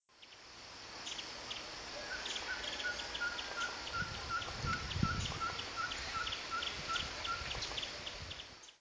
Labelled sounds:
Ferruginous Pygmy Owl (Glaucidium brasilianum)
- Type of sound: song
- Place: Puente Seco, Coatepec, Veracruz, Mexico
- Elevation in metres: 1200
- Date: 2019-01-30 09:30